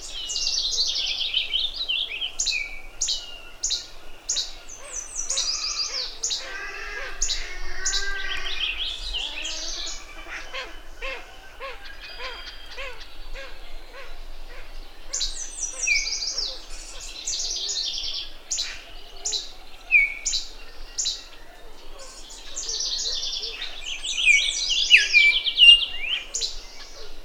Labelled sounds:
Baltimore Oriole (Icterus galbula)
- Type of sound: call